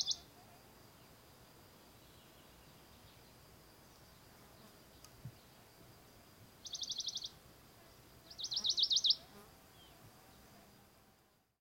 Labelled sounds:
Western Bonelli's Warbler (Phylloscopus bonelli)
- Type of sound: song